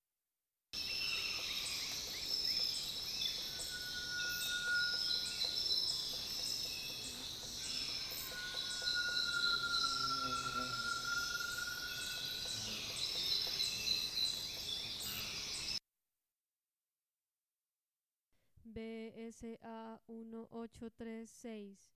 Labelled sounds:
Variegated Tinamou (Crypturellus variegatus)
- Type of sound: song
- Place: PNN Chiribiquete, Solano, Caquetá, Colombia
- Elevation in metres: 350
- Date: 2000-01-01